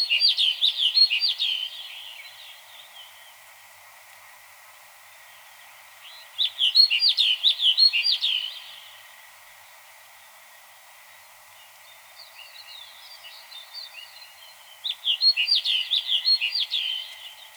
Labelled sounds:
Snow Bunting (Plectrophenax nivalis)
- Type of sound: song